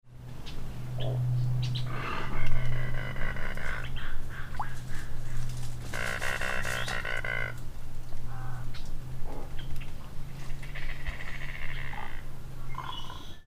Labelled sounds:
Anhinga (Anhinga anhinga)
- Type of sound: call
- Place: Naples, Collier County, Florida, United States
- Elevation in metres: 0
- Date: 2022-02-27 14:36